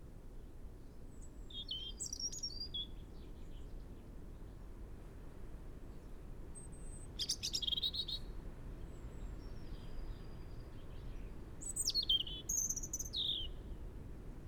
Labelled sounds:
European Robin (Erithacus rubecula)
- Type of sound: song